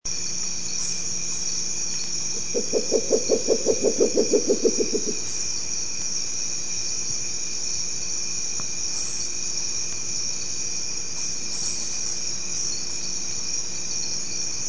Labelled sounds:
Spectacled Owl (Pulsatrix perspicillata)
- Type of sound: song
- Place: Serra da Ubatuba, Granja, Ceará State, Brazil
- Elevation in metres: 500
- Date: 2005-12-02 19:20